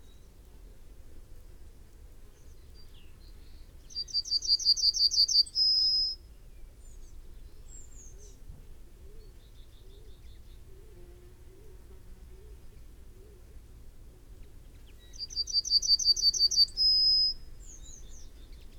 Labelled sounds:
Yellowhammer (Emberiza citrinella)
- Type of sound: song